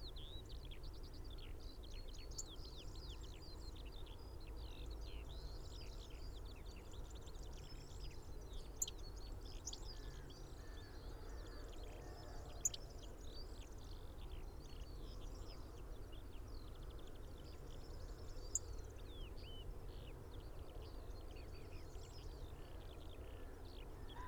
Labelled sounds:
Yellowhammer (Emberiza citrinella)
- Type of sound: call